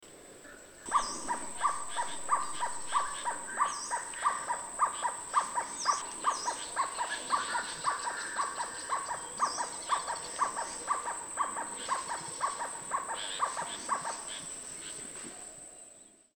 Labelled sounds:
Asian Barred Owlet (Glaucidium cuculoides)
- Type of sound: call
- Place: Tmat Boey, Preah Vihear Province, Cambodia
- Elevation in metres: 70
- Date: 2012-12-28 15:51